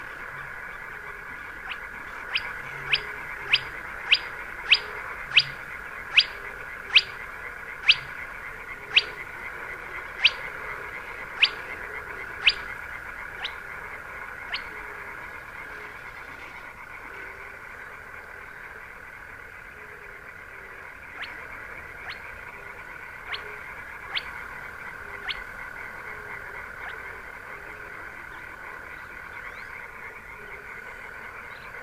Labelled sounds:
Spotted Crake (Porzana porzana)
- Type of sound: song
- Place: Biebrza Marshes, Biebrza NP, Poland
- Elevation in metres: 100
- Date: 2017-05-16 10:30